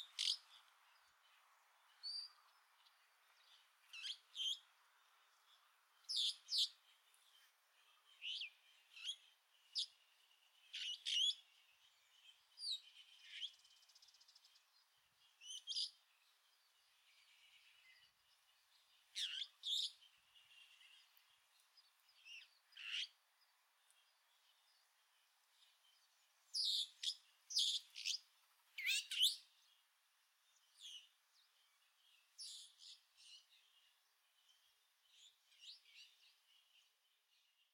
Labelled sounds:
Senegal Parrot (Poicephalus senegalus)
- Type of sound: call